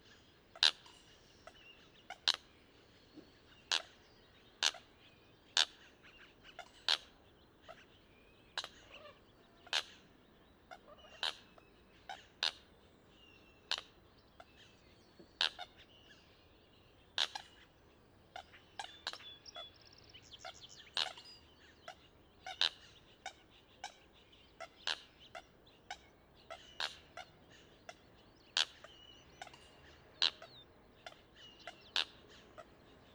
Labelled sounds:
American Coot (Fulica americana)
- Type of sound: call